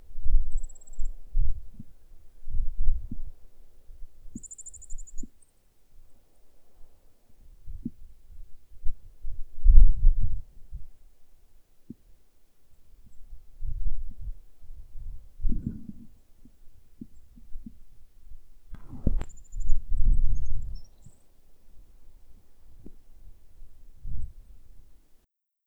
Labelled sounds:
Eyrean Grasswren (Amytornis goyderi)
- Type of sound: call, song
- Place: Murnpeowie, South Australia, Australia
- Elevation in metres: 20
- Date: 2017-05-16 07:00
- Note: Contact types calls extending into trilling song. Cane grass covered sand dunes adjacent to Strzelecki track. White-winged Fairy-wren were in the vicinity but I'm fairly confident these are all grasswren calls